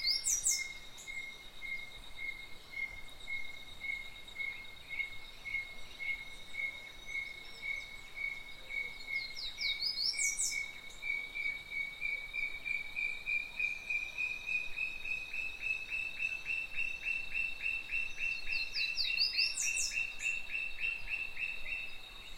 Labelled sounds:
Brown Tinamou (Crypturellus obsoletus)
- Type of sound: song